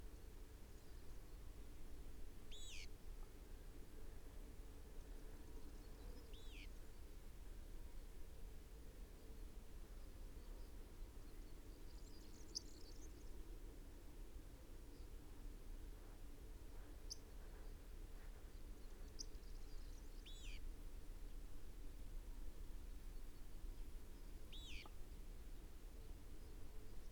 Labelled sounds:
Corn Bunting (Emberiza calandra)
- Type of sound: call
- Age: adult
- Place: Ryedale District (near West Lutton), North Yorkshire, England, United Kingdom
- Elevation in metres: 90
- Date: 2021-07-25 07:06
- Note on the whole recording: Corn bunting call ... dpa 4060s in parabolic to MixPre3 ... not edited ... background noise